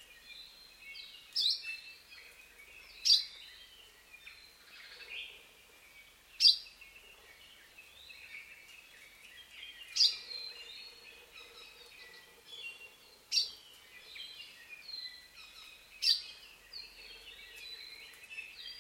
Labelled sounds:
Hawaii Creeper (Loxops mana)
- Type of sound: call